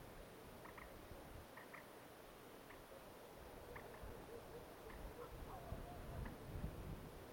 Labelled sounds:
Common Moorhen (Gallinula chloropus)
- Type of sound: nocturnal flight call
- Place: Gmina Krzeszowice (near Psary), chrzanowski, małopolskie, Poland
- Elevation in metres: 420
- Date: 2022-04-06 23:30